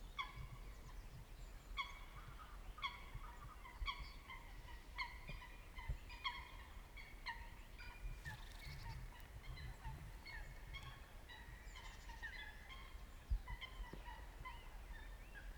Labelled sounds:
Eurasian Coot (Fulica atra)
- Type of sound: call
- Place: Gmina Milicz, milicki, Dolnośląskie, Poland
- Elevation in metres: 110
- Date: 2020-03-18 18:00